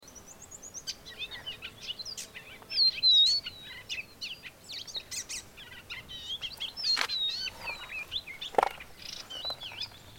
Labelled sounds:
Icterine Warbler (Hippolais icterina)
- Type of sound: song
- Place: Nylsvley Nature Reserve, South Africa
- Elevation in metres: 1100
- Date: 2019-01-09 07:00